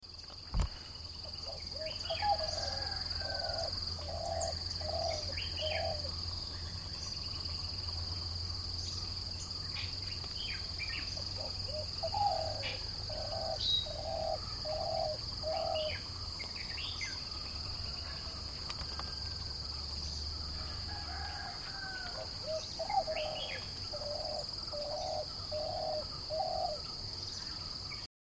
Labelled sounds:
Spotted Dove (Spilopelia chinensis)
- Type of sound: call
- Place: Manipal, India
- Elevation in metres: 117
- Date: 2011-12-04 07:10